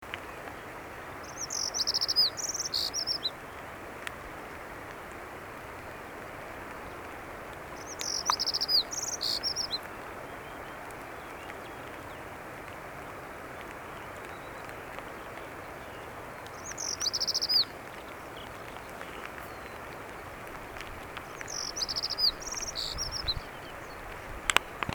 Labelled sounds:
Radde's Accentor (Prunella ocularis)
- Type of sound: song
- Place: Aragatsotn, Armenia
- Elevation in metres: 2400
- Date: 2018-05-08 12:00